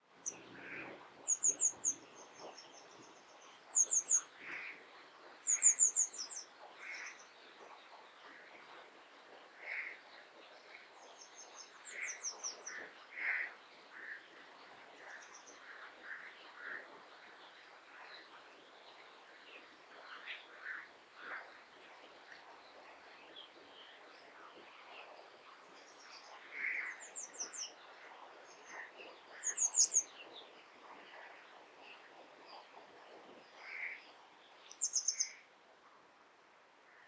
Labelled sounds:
Grey Wagtail (Motacilla cinerea)
- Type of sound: call
- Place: Bidhan Park, Durgapur, Bardhaman, West Bengal, India
- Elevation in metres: 80
- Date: 2016-10-21 08:12
- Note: Noise reduced by Audacity